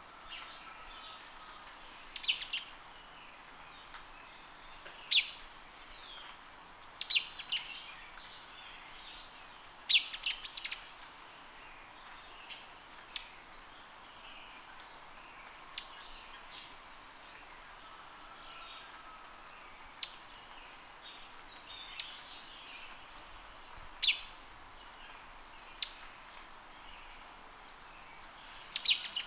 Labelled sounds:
Lemon-rumped Tanager (Ramphocelus icteronotus)
- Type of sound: song